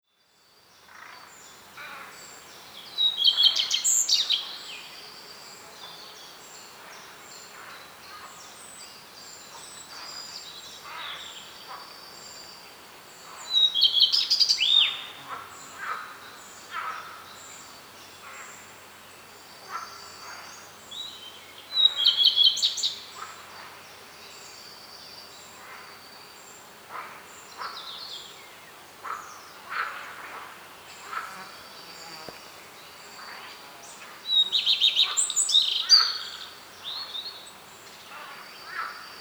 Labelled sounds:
Common Redstart (Phoenicurus phoenicurus)
- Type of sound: song
- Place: Naturpark Stromberg-Heuchelberg, Baden-Württemberg, Germany
- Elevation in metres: 320
- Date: 2015-06-15
- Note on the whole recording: Edge of forest, noon